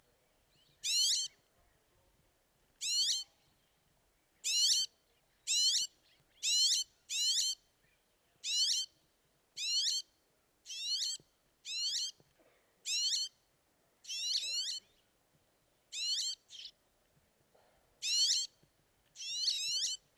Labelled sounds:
Rock Sparrow (Petronia petronia)
- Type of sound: call
- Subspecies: barbara
- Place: Oukaimeden (village), Marrakech-Tensift-Al Haouz, Morocco
- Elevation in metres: 2600
- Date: 2019-02-22 08:06